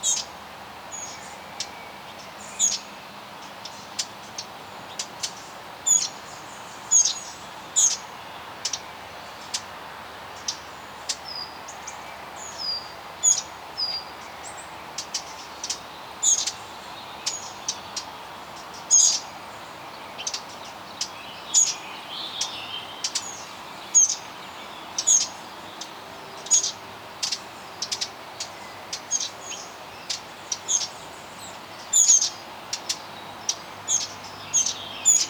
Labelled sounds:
Eurasian Blackcap (Sylvia atricapilla)
- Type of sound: begging call